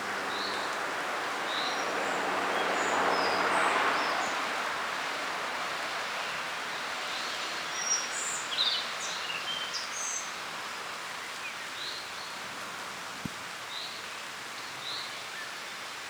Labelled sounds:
Collared Flycatcher (Ficedula albicollis)
- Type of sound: song